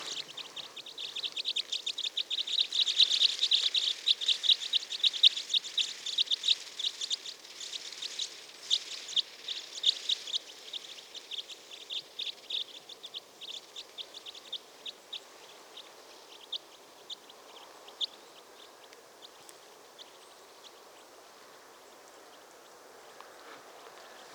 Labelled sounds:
Red Crossbill (Loxia curvirostra)
- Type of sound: flight call
- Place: Gambaiseuil, Yvelines, Île-de-France, France
- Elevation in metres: 150
- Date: 2019-12-28 09:00